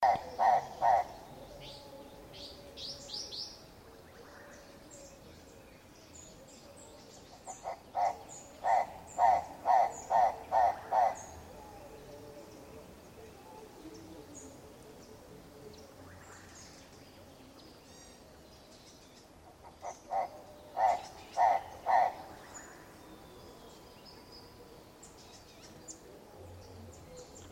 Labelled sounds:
Hartlaub's Turaco (Tauraco hartlaubi)
- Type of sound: call, song
- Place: Thigiri Forest, Nairobi, Kenya
- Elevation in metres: 1700
- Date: 2013-02-10 17:30
- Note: Habitat: mixed indigenous Nairobi Montane forest and exotic plantation trees, including Eucalyptus. Several pairs in the forest